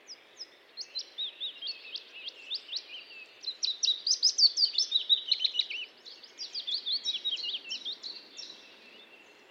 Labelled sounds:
Willow Warbler (Phylloscopus trochilus)
- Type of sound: song
- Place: Arrondissement de Verviers (near Theux), Liège, Wallonia, Belgium
- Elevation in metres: 500
- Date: 2023-04-13 17:45